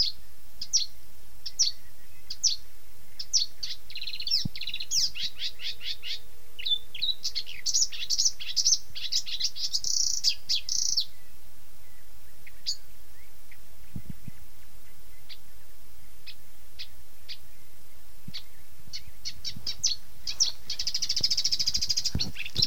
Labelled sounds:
Marsh Warbler (Acrocephalus palustris)
- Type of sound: song